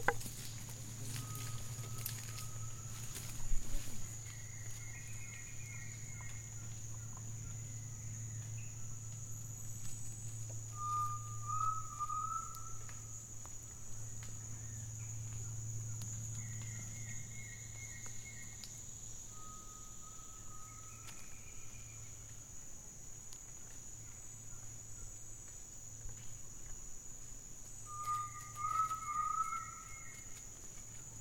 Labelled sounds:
Undulated Tinamou (Crypturellus undulatus)
- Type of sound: song
- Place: San José del Guaviare, Guaviare, Colombia
- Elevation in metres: 190
- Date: 2013-07-01 10:30